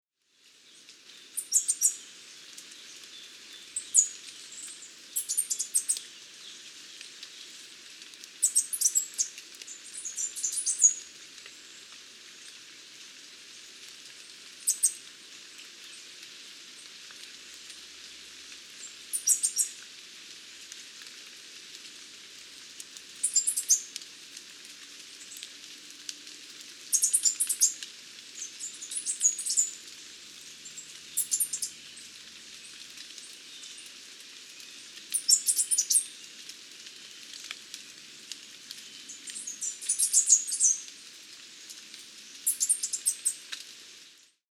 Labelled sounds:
Black-cheeked Warbler (Basileuterus melanogenys)
- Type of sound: song
- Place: Providencia road, Cerro de la Muerte, San José, Costa Rica
- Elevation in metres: 2700
- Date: 2010-03-19 06:20